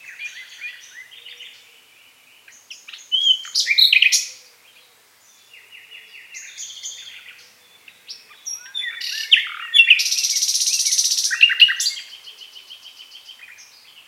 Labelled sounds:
Common Nightingale (Luscinia megarhynchos)
- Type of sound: song